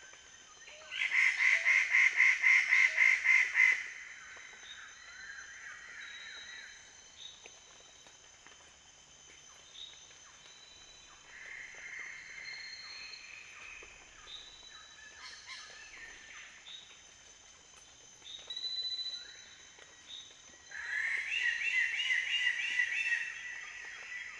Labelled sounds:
Standardwing (Semioptera wallacii)
- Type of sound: song